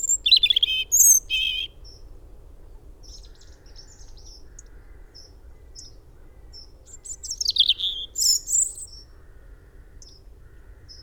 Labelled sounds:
European Robin (Erithacus rubecula)
- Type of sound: song
- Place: Ryedale District (near Helperthorpe), North Yorkshire, England, United Kingdom
- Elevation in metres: 80
- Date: 2017-10-23 08:26